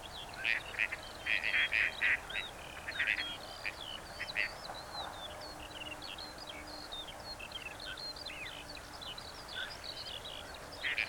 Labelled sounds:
Gadwall (Mareca strepera)
- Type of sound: call